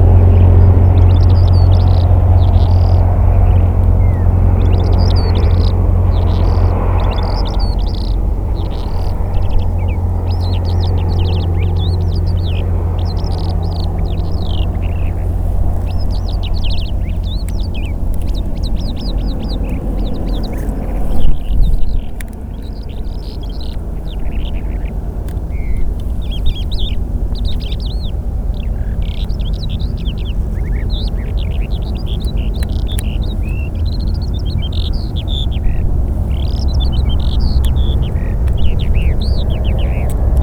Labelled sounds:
Calandra Lark (Melanocorypha calandra)
- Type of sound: song